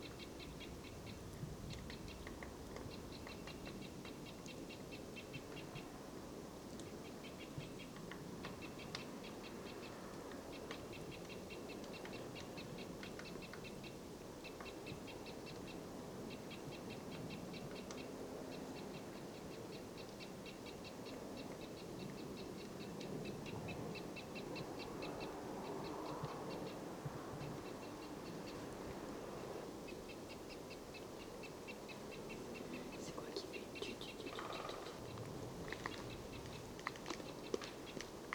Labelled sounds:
Great Spotted Woodpecker (Dendrocopos major)
- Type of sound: drumming